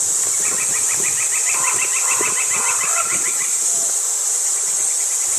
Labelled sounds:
Northern Flicker (Colaptes auratus)
- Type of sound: call
- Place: Hualapai Mountain Park, Mohave County, Arizona, United States
- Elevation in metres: 2100
- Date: 2015-06-13 09:30